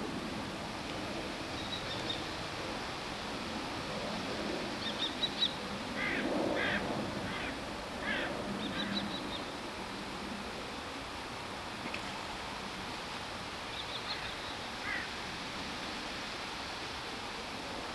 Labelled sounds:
Common Kestrel (Falco tinnunculus)
- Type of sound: call